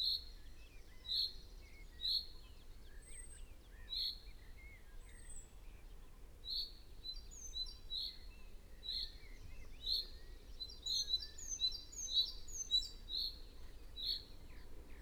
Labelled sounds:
Great Tit (Parus major)
- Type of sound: song